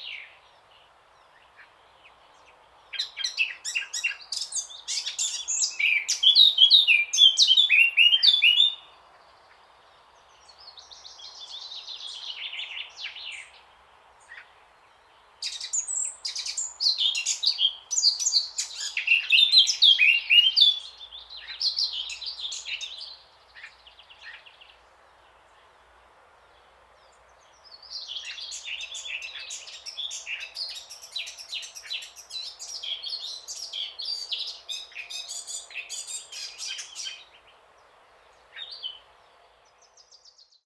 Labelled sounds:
Eurasian Blackcap (Sylvia atricapilla)
- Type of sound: song